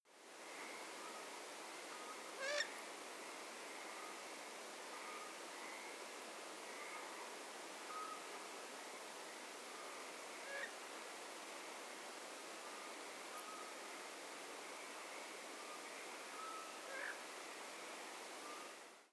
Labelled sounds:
Western Swamphen (Porphyrio porphyrio)
- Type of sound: nocturnal flight call
- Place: Mireval, Hérault, Occitanie, France
- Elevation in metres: 10
- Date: 2020-04-13 00:34